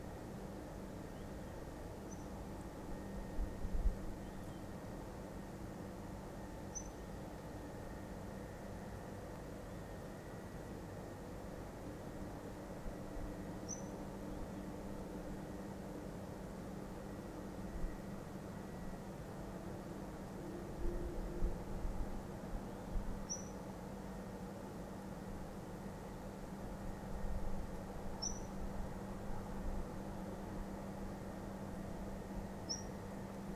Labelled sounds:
Black Redstart (Phoenicurus ochruros)
- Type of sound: nocturnal flight call
- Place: Moeskroen, Henegouwen, Waals Gewest, Belgium
- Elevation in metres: 40
- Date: 2021-03-29 00:30